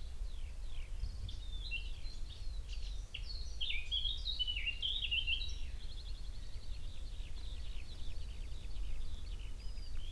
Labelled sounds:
Eurasian Blackcap (Sylvia atricapilla)
- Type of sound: song